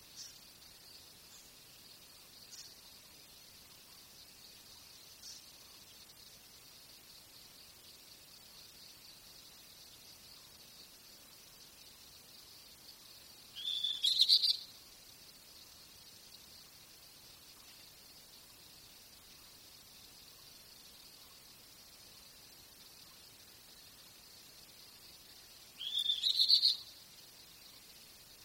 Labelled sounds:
Spot-necked Babbler (Stachyris strialata)